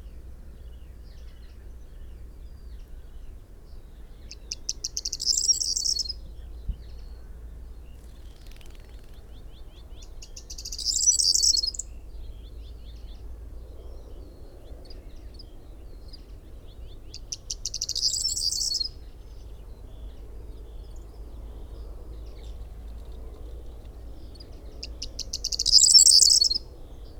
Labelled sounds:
Corn Bunting (Emberiza calandra)
- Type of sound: song